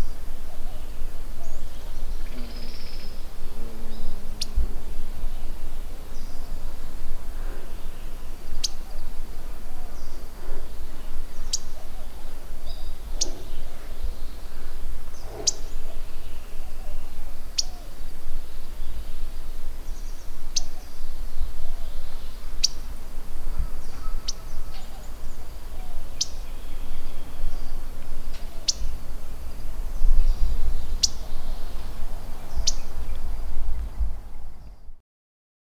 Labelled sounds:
Varied Bunting (Passerina versicolor)
- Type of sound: call